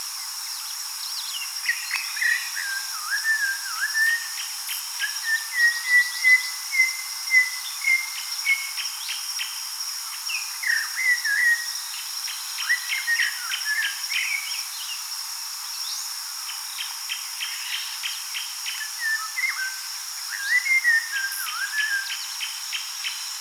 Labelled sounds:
Red-capped Robin-Chat (Cossypha natalensis)
- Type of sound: imitation, song
- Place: Mbatamila, Mecula, Niassa, Mozambique
- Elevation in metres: 600
- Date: 2016-12-07 17:30
- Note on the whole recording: Species that were mimicked by this robin-chat: Red-chested Cuckoo, Black-crowned Tchagra, Red-winged Starling, and Black-headed Oriole